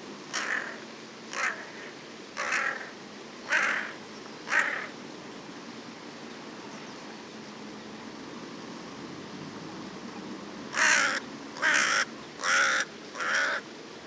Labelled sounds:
Carrion Crow (Corvus corone)
- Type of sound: call